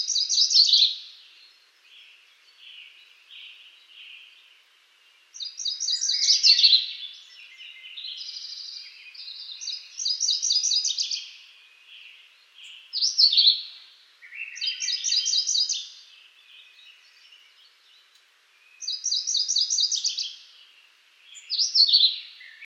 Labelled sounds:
Magnolia Warbler (Setophaga magnolia)
- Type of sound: song